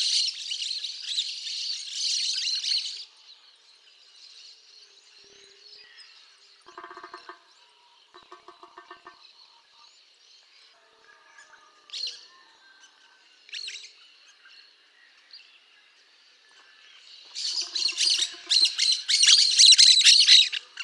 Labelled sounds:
Cliff Parakeet (Myiopsitta luchsi)
- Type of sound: call